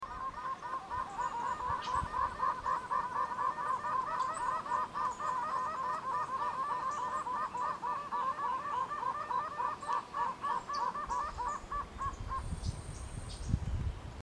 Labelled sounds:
Prong-billed Barbet (Semnornis frantzii)
- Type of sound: call
- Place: Boquete, Boquete, Chiriqui, Panama
- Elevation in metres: 1700
- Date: 2012-12-20 07:00
- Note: 2 birds calling from a smaller tree at forest edge - 1 km from Boquete Tree Trek Hotel